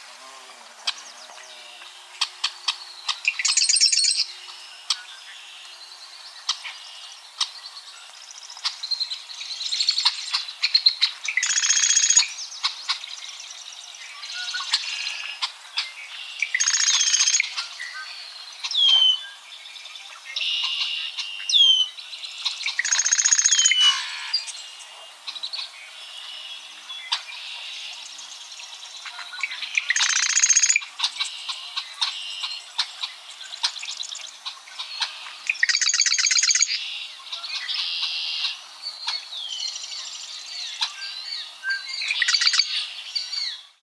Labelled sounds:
Marsh Wren (Cistothorus palustris)